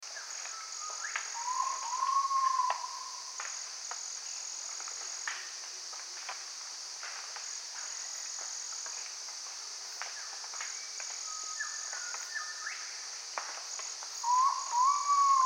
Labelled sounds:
Ivory-breasted Pitta (Pitta maxima)
- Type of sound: song
- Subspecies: maxima
- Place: north of Weda Resort, Central Halmahera, North Maluku (approx location), Indonesia
- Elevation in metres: 120
- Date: 2017-08-15 07:05